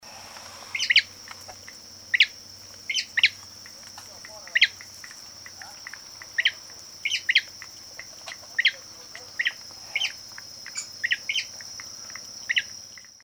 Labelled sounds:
Many-colored Rush Tyrant (Tachuris rubrigastra)
- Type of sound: call
- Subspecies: rubrigastra
- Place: Baía de Guaratuba, SC, Brazil
- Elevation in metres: 10
- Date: 2002-07-01 09:24
- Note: Same reed bed as in XC81718. Two birds, after playback